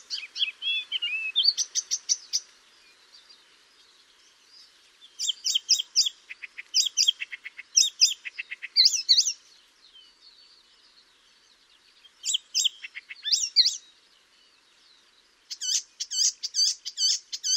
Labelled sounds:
Icterine Warbler (Hippolais icterina)
- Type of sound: song